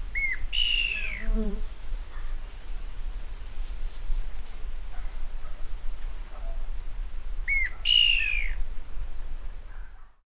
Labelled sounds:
Riparian Antbird (Cercomacroides fuscicauda)
- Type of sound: song